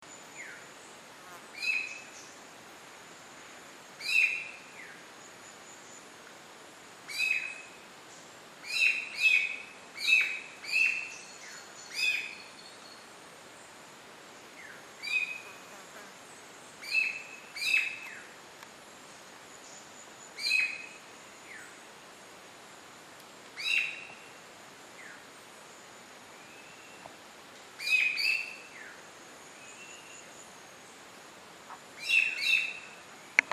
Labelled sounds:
Hauxwell's Thrush (Turdus hauxwelli)
- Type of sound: call
- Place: Porto Estrela, Mato Grosso, Brazil
- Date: 2017-02-09 18:00